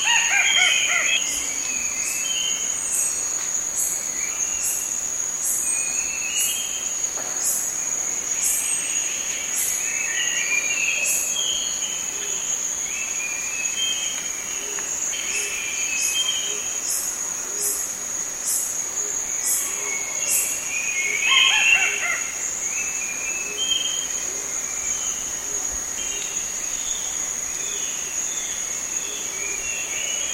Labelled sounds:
Spot-tailed Sparrowhawk (Accipiter trinotatus)
- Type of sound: call